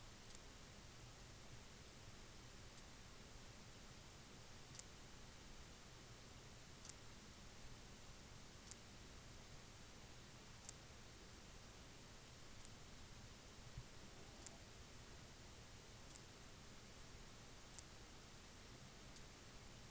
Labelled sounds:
Speckled Bush-cricket (Leptophyes punctatissima)
- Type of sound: calling song, female song
- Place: two localities, Netherlands
- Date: 1993-07-31